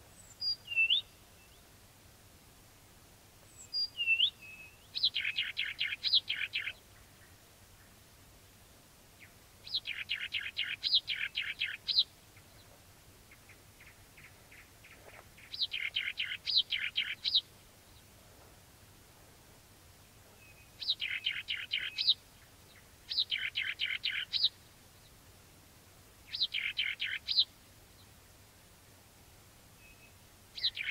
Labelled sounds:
Blyth's Reed Warbler (Acrocephalus dumetorum)